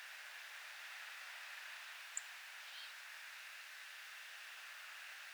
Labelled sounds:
Brambling (Fringilla montifringilla)
- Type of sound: flight call, nocturnal flight call
- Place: Aljarafe (near Sanlúcar la Mayor), Sevilla, Andalucía, Spain
- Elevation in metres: 140
- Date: 2023-11-06 06:50